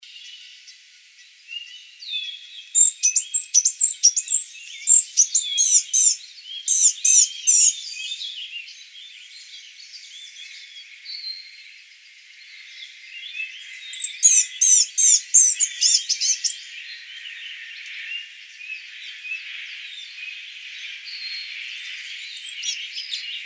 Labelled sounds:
Blue-grey Gnatcatcher (Polioptila caerulea)
- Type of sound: song
- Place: Garret Mountain Reservation, Passaic Co., NJ, United States
- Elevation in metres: 100
- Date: 2012-05-16 11:10
- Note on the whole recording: Natural song from male about 6m up in red maples along pond edge